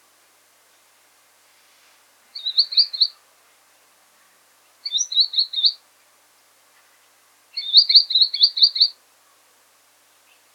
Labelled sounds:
Green Sandpiper (Tringa ochropus)
- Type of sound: flight call, nocturnal flight call
- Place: Arnhem, Arnhem, Gelderland, Netherlands
- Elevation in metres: 10
- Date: 2019-07-22 22:32